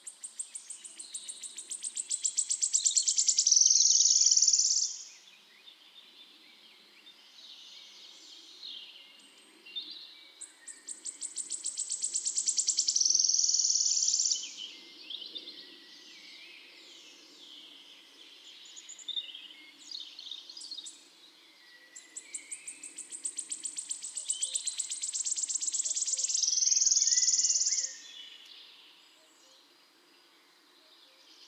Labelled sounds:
Wood Warbler (Phylloscopus sibilatrix)
- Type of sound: song